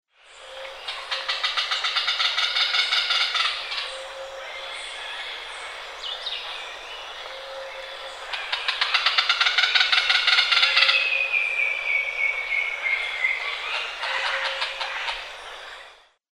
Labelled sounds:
Guttulate Foliage-gleaner (Syndactyla guttulata)
- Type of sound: song
- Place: Palmichal area, Carabobo, Venezuela
- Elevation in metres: 600
- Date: 1995-06-04 08:00
- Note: ID certainty 100%. (Archiv. tape 18 side B track 9 seq. B)